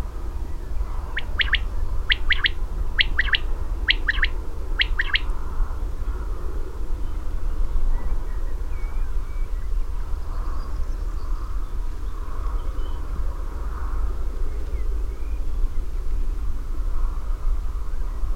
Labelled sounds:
Common Quail (Coturnix coturnix)
- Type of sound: call